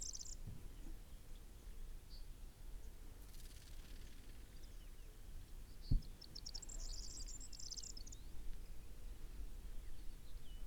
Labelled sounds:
Corn Bunting (Emberiza calandra)
- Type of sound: song